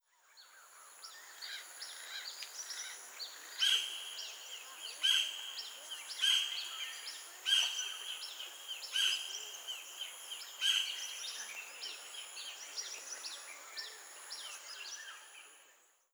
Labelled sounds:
Laced Woodpecker (Picus vittatus)
- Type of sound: call
- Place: Pulau Ubin, Singapore
- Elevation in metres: 40
- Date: 2017-01-12 10:30